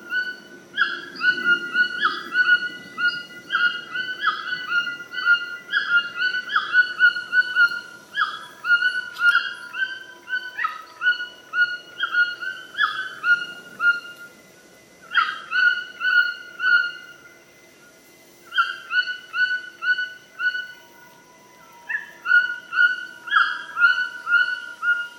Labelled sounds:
White-throated Toucan (Ramphastos tucanus)
- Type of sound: flight call, song
- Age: adult
- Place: Sinop, Mato Grosso, Estrada Clotilde, Brazil
- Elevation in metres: 380
- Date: 2022-09-20 18:55
- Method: in the hand